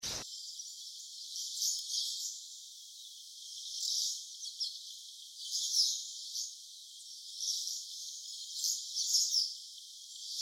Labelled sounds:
Mascarene Martin (Phedina borbonica)
- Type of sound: flight call
- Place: Toamasina Province; Andasibe-Mantadia National Park, Mantadia, Madagascar
- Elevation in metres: 950
- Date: 2018-09-09 06:00